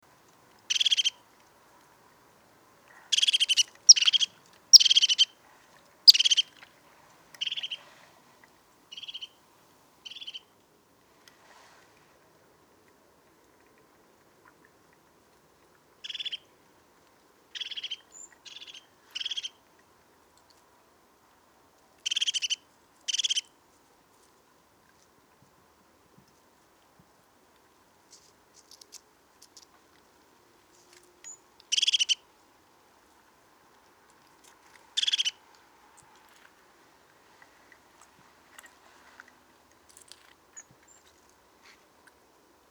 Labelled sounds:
European Crested Tit (Lophophanes cristatus)
- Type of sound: call
- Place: Kalmthoutse Heide (Noord), Belgium
- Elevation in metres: 20
- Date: 2018-02-17